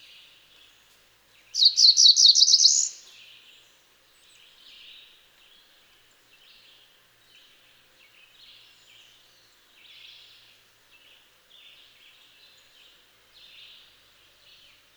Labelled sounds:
Cerulean Warbler (Setophaga cerulea)
- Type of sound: song